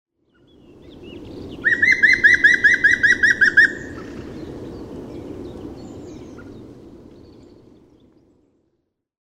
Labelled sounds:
European Green Woodpecker (Picus viridis)
- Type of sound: song
- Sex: male
- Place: Deidesheim (near Bad Dürkheim), Rhineland-Palatinate, Germany
- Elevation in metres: 190
- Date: 2013-03-28 08:29
- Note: Song from top strata of forest edge to extensively farmed vineyards on one of the first warm and sunny days in spring. On the borderline of two Territories. The calling bird was active all the time flying up and down the forest edge in search of the also very vocal and active neighbour. Equipment: Telinga Pro 7 Stereo Dat Mic, Sound Devices 702